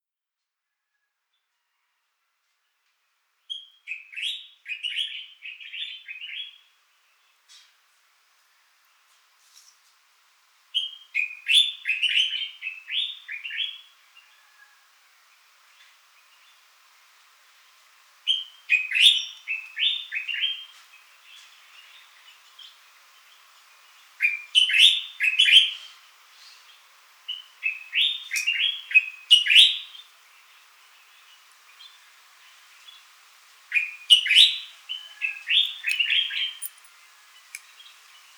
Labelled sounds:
Common Bulbul (Pycnonotus barbatus)
- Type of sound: song
- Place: Bissau, Bissau, Guinea-Bissau
- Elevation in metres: 30
- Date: 2020-01-13 07:19